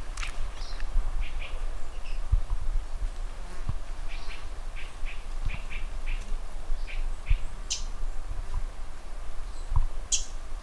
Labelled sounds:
Wilson's Warbler (Cardellina pusilla)